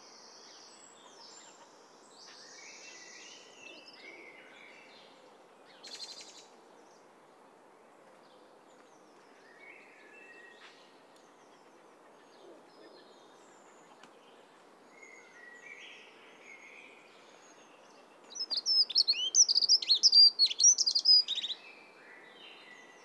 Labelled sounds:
Dunnock (Prunella modularis)
- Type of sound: song